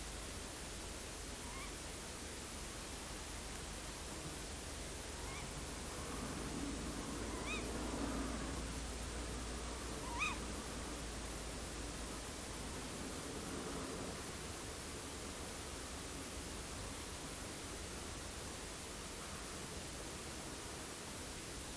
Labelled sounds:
Tawny Owl (Strix aluco)